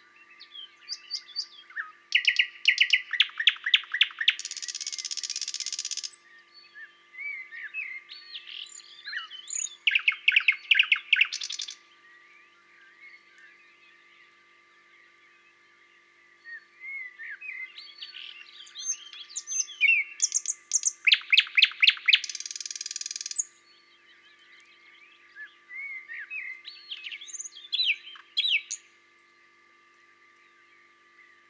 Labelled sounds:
Thrush Nightingale (Luscinia luscinia)